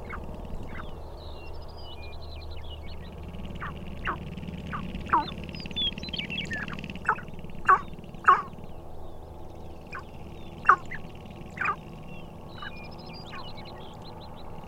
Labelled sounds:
Sharp-tailed Grouse (Tympanuchus phasianellus)